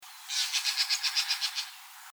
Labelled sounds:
Inca Jay (Cyanocorax yncas)
- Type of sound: call
- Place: Santiago, Santiago, Nuevo León, Mexico
- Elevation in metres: 600
- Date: 2021-03-23 06:30